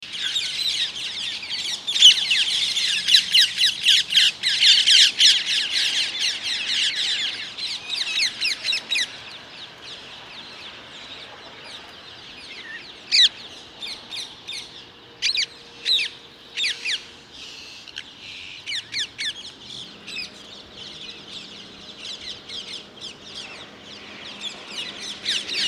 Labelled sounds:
Rose-ringed Parakeet (Psittacula krameri)
- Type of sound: call
- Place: Bakersfield, Kern Co., California, United States
- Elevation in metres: 120
- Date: 2014-09-02 06:30
- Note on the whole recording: natural vocalization; calls from some of a flock of at least 200 birds flying around and away from a roosting site (some palm trees around a shopping area) at dawn